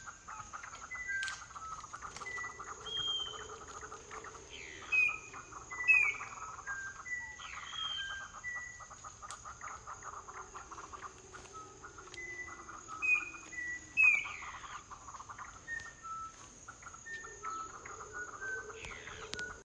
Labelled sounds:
Song Wren (Cyphorhinus phaeocephalus)
- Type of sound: song